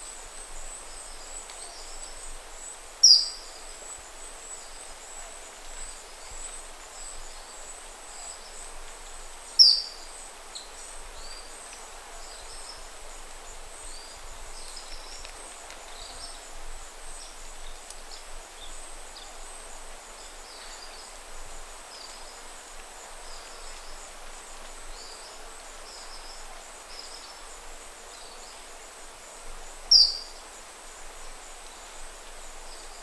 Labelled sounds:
Red-headed Manakin (Ceratopipra rubrocapilla)
- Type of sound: chamado